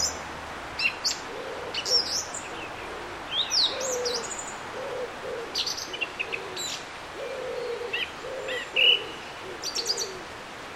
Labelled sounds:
Song Thrush (Turdus philomelos)
- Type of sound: song